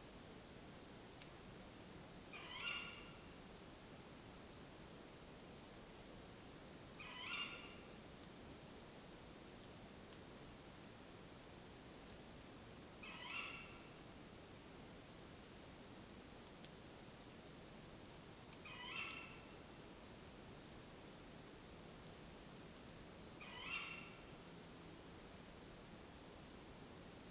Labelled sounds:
Tawny Owl (Strix aluco)